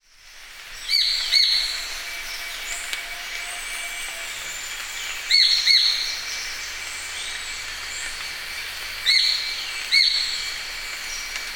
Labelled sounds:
Black-billed Treehunter (Thripadectes melanorhynchus)
- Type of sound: song
- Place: Wild Sumaco Lodge, Cantón Archidona, Napo, Ecuador
- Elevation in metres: 1500
- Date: 2024-03-08 06:21